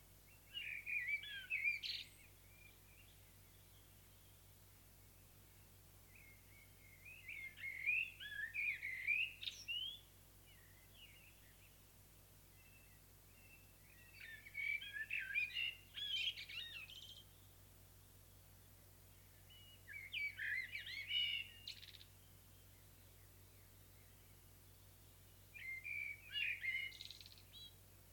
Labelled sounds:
Common Blackbird (Turdus merula)
- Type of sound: dawn song